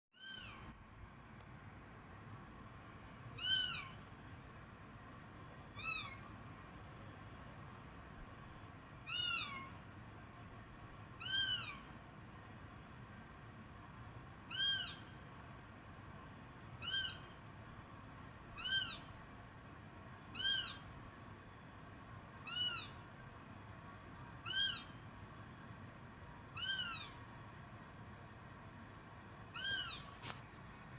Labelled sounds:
Eurasian Scops Owl (Otus scops)
- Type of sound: call
- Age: adult
- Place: Pordenone, Provincia di Pordenone, Friuli-Venezia Giulia, Italy
- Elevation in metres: 30
- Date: 2021-07-21 04:16
- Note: Feeding call